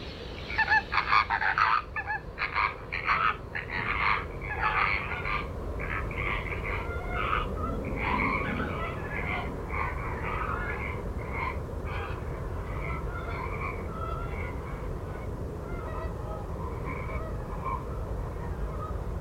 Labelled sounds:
Greater Flamingo (Phoenicopterus roseus)
- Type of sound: nocturnal flight call